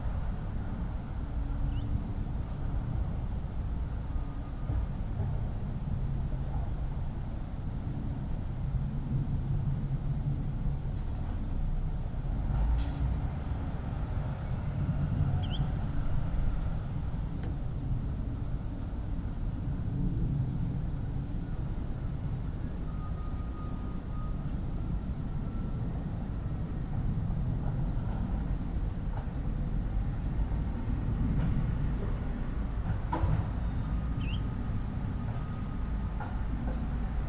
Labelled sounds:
Spotted Redshank (Tringa erythropus)
- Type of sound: nocturnal flight call
- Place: Saint-Avertin, Indre-et-Loire, Centre-Val de Loire, France
- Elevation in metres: 80
- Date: 2020-09-11 06:01